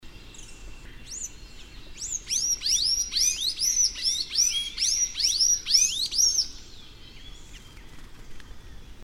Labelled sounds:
Sayaca Tanager (Thraupis sayaca)
- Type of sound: song
- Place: Boa Nova wet forest, Bahia, Brazil
- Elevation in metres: 800
- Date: 2001-11-07 07:22
- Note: natural song of bird high in emergent and not seen well